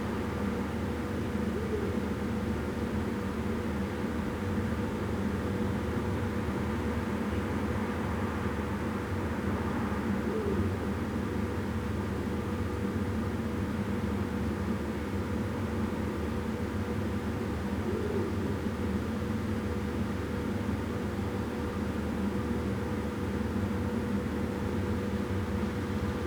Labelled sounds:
Eurasian Eagle-Owl (Bubo bubo)
- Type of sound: song